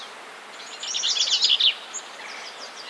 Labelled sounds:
Bell's Vireo (Vireo bellii)
- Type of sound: song
- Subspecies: arizonae
- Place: Cherry Creek, Gila County, Arizona, United States
- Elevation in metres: 800
- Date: 2015-05-01 10:30